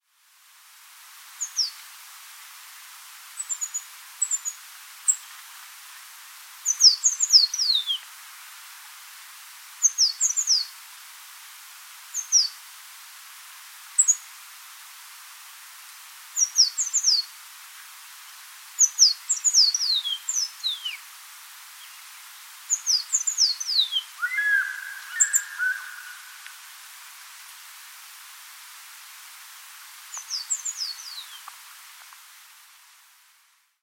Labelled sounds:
Forest Canary (Crithagra scotops)
- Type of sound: call
- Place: Waters Meeting Nature Reserve, Bathurst, Eastern Cape, South Africa
- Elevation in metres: 10
- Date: 2017-06-24 09:18